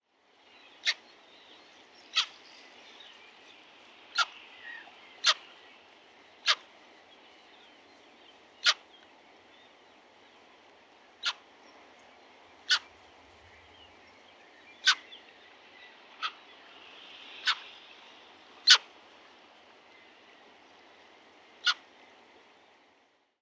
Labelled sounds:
Parasitic Jaeger (Stercorarius parasiticus)
- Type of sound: alarm call
- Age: adult
- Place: Järnäs udde, Nordmaling Municipality, Västerbottens län, Sweden
- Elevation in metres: 10
- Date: 2021-06-20 08:00